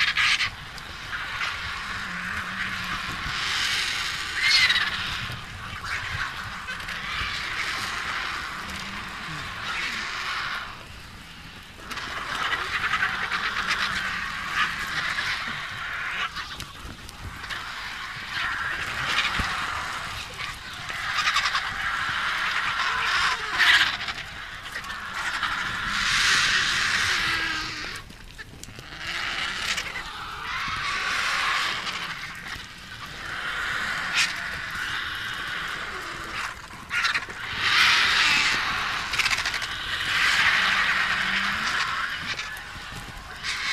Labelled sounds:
Griffon Vulture (Gyps fulvus)
- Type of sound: call